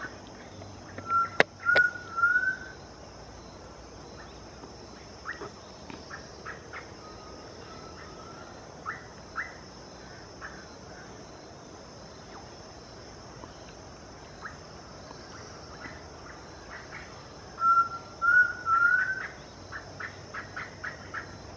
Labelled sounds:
Undulated Tinamou (Crypturellus undulatus)
- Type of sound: song
- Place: V/Rumiyaco Mocoa, Putumayo, Colombia
- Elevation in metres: 650
- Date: 2015-12-10 15:30